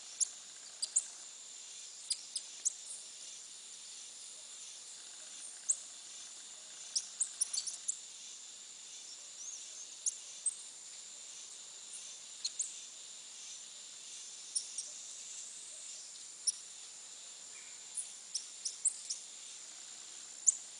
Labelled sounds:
Red-necked Tanager (Tangara cyanocephala)
- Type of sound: song
- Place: Timbó, Timbó, Santa Catarina, Brazil
- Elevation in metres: 90
- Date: 2013-02-11 11:39